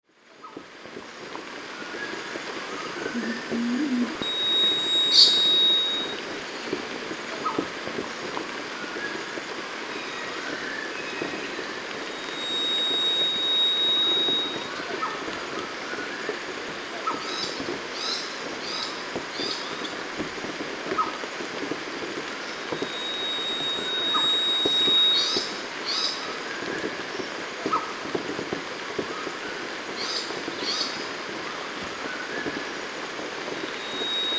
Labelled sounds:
Glossy-mantled Manucode (Manucodia ater)
- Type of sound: song
- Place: Waigeo, Raja Ampat Islands, West Papua, Indonesia
- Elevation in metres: 750
- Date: 2014-12-30 06:11
- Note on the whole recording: Unfortunately rain!